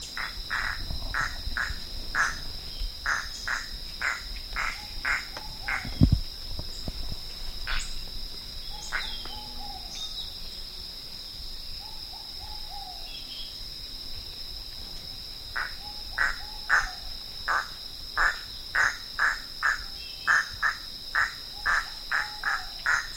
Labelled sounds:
White-mantled Barbet (Capito hypoleucus)
- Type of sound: call
- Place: Otanche, Boyacá, Otanche, La Ye, Serranía de las Quinchas, Colombia
- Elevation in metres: 1450
- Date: 2006-01-07 8:30
- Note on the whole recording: reclamos